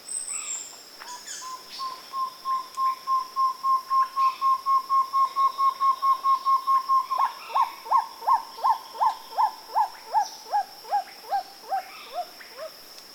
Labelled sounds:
Short-tailed Antthrush (Chamaeza campanisona)
- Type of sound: call, song
- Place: WildSumaco Lodge, Hatun Sumaku, Cantón Archidona, Provincia de Napo, Ecuador
- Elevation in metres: 1700
- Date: 2019-11-06 00:00